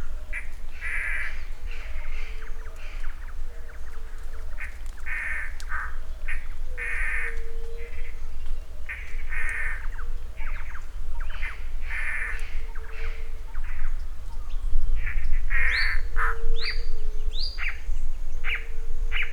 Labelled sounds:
Mato Grosso Antbird (Cercomacra melanaria)
- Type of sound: song